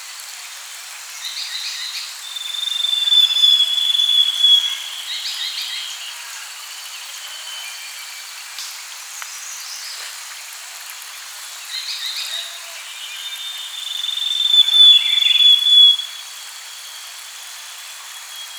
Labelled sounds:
Black-headed Sibia (Heterophasia desgodinsi)
- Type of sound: song
- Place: Phường 5 (near Thành phố Đà Lạt), Thành phố Đà Lạt, Lâm Đồng, Vietnam
- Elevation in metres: 1300
- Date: 2018-03-28 09:15
- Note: High up in very large broadleaf trees at edge of forest